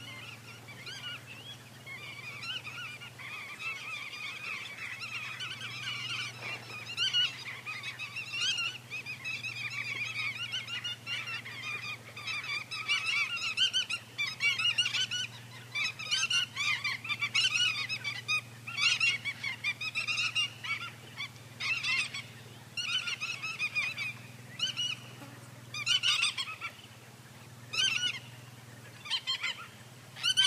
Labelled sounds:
Bar-tailed Godwit (Limosa lapponica)
- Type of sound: flight call